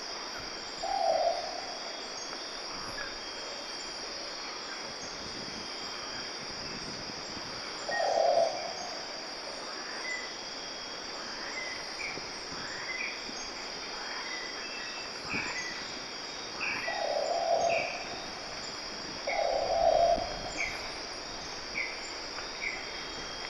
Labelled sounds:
West Solomons Owl (Athene jacquinoti)
- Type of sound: song